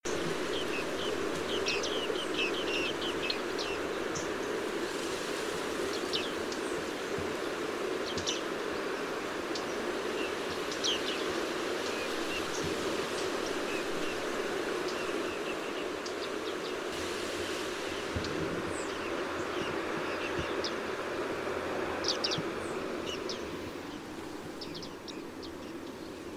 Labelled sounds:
Bearded Reedling (Panurus biarmicus)
- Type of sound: call
- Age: juvenile
- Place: Gedser, Vesterhave, Falster, Denmark
- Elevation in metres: 4
- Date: 2017-08-10 07:20
- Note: Four first year reedlings resting and flying around in and over a reedbed - suddenly they take off and fly over the path I am walking on and disappear - seems to be migrating